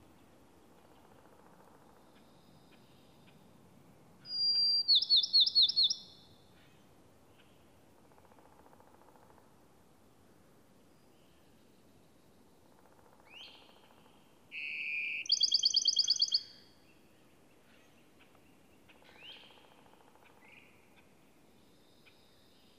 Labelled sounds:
Bachman's Sparrow (Peucaea aestivalis)
- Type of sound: song
- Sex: male
- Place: Wright Lake, Franklin Co., FL, United States
- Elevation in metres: 10
- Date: 2018-04-17 08:10
- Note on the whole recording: Singing male in Long leaf Pine tree about 40 feet above ground. This is the same bird as XC411465, XC411439, XC411467